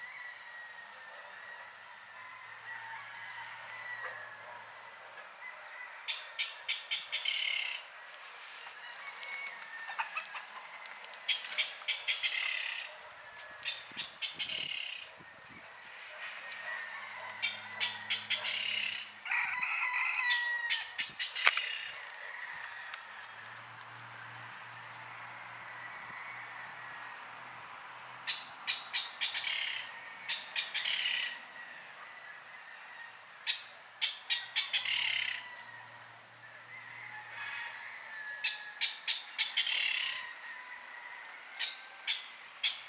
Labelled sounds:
Clapper Rail (Rallus crepitans)
- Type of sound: call
- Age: adult
- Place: La Parguera, Puerto Rico
- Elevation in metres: 10
- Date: 2023-02-21 06:00
- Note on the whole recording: Calls from a single individual in mangrove swamp near fishing village. Single individual for first minute and the answering calls from a second individual. At end of recording, calls from others join calls from the first two individuals